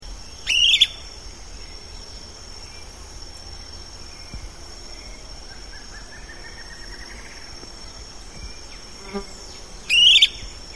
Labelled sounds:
Narrow-billed Woodcreeper (Lepidocolaptes angustirostris)
- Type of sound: call
- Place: Guus Knijnenburg's Farm, Santa Cruz, Bolivia
- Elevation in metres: 275
- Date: 1994-02-13 6:05